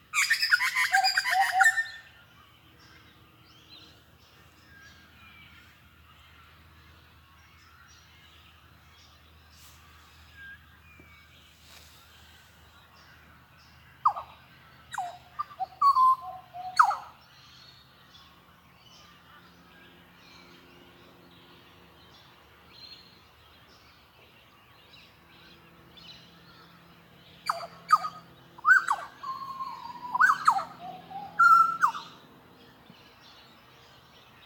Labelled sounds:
Grey Butcherbird (Cracticus torquatus)
- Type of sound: dawn song